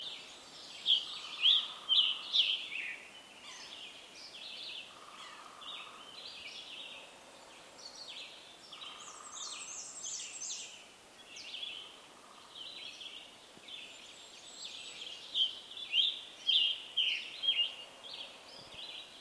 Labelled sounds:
Scarlet Tanager (Piranga olivacea)
- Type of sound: song
- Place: Northfield, La Vallée-de-la-Gatineau, Québec, Canada
- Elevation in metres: 170
- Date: 2015-05-22 06:30
- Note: Singing at start and end of recording. Second growth mixed forest